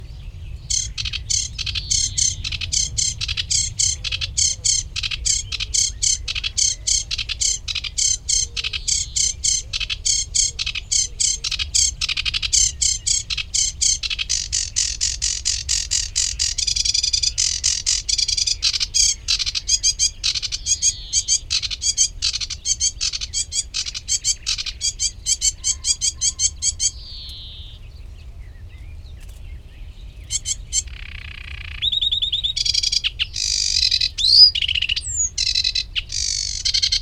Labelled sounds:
Sedge Warbler (Acrocephalus schoenobaenus)
- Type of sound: song
- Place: Grystaviken, Enköping, Uppsala län, Sweden
- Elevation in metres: 0
- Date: 2018-06-08 07:11
- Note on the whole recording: SNR 48dB(ISO/ITU)